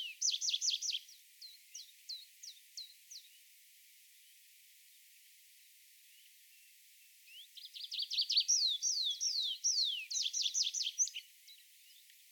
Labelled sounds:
Tree Pipit (Anthus trivialis)